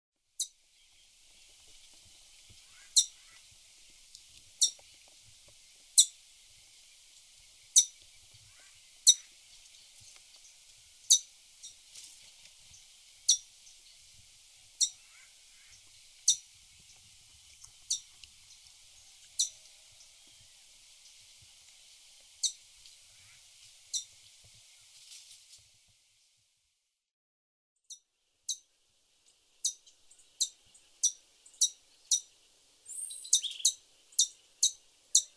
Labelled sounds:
Prevost's Ground Sparrow (Melozone biarcuata)
- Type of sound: call
- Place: Morazan, El Salvador
- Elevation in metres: 1400
- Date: 2014-01-14 10:00
- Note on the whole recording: Two recordings, two aggited birds. Amplified recording